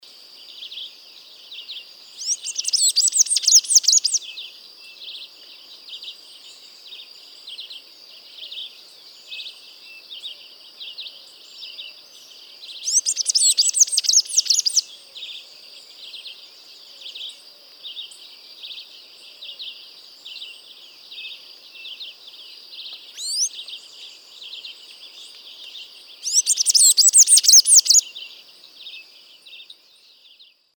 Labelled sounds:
Palm Tanager (Thraupis palmarum)
- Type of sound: call, song
- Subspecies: palmarum
- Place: Ubatuba, SP. Fazenda Angelim, Brazil
- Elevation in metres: 30
- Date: 2004-10-25 05:42